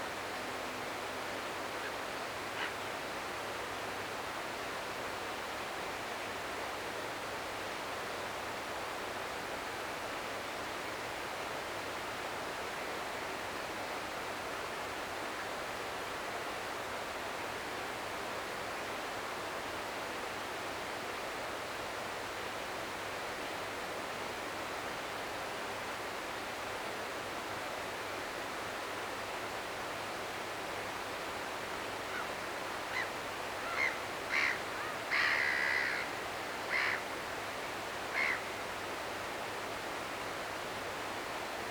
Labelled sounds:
Black-headed Gull (Chroicocephalus ridibundus)
- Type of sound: nocturnal flight call
- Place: Montmorillon, Vienne, Nouvelle-Aquitaine, France
- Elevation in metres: 100
- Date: 2021-04-05 03:07